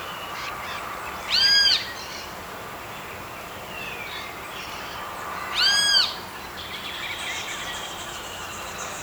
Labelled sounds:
Great Kiskadee (Pitangus sulphuratus)
- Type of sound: call
- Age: adult
- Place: Parque Mãe Bonifácia, Cuiabá, State of Mato Grosso, Brazil
- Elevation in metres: 170
- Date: 2022-10-02 07:30